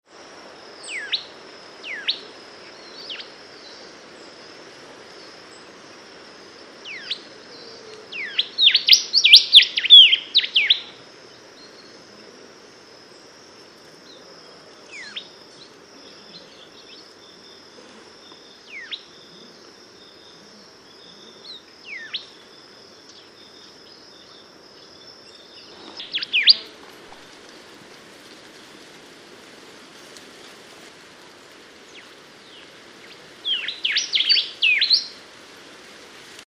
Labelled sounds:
Rufous Whistler (Pachycephala rufiventris)
- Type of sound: song
- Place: Les Grandes Fongeres, Farino, New Caledonia, France
- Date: 2009-07-03